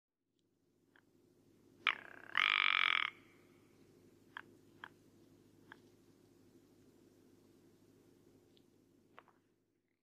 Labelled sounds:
Rock Ptarmigan (Lagopus muta)
- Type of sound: call, song
- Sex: male
- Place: Zirl, Innsbruck-Land District, Tyrol, Austria
- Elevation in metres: 900
- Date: 2017-02-23 06:30